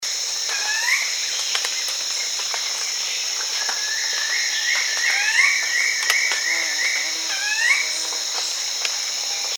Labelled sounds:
Ruddy Foliage-gleaner (Clibanornis rubiginosus)
- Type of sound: song
- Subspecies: brunnescens
- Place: El Para, east of Archidona, Napo, Ecuador
- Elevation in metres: 720
- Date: 2002-06-21 08:45